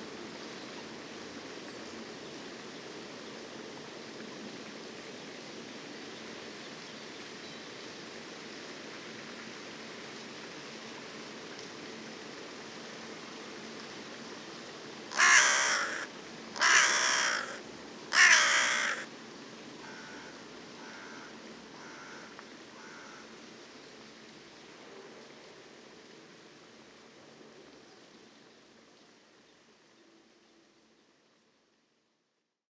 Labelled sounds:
Carrion Crow (Corvus corone)
- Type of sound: call